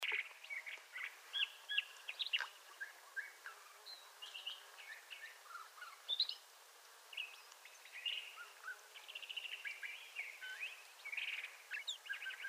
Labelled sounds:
Curve-billed Thrasher (Toxostoma curvirostre)
- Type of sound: call, song
- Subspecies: palmeri
- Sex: male, uncertain
- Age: adult
- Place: Pozo Nuevo Road, Organ Pipe Cactus N.M., Pima County, Arizona, United States
- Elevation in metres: 400
- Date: 2019-02-26 15:20
- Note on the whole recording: interval altered at 1:47, before that unseen, natural vocalizations, after that in response to playback and seen; two birds vocalizing; correct year is 2019, contra file name